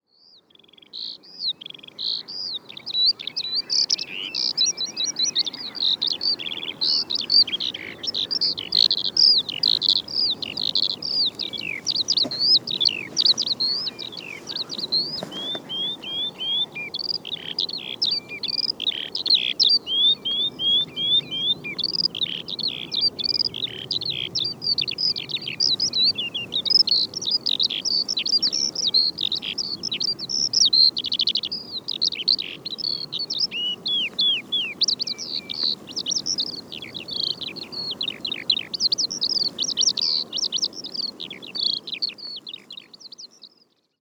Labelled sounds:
Eurasian Skylark (Alauda arvensis)
- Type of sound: song
- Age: adult
- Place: Daviaud - Lim003, France
- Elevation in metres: 0
- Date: 2023-04-18 15:55